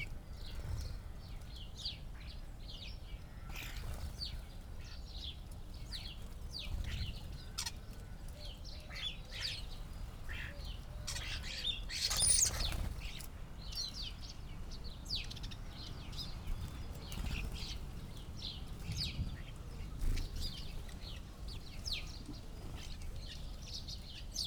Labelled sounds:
Common Starling (Sturnus vulgaris)
- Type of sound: call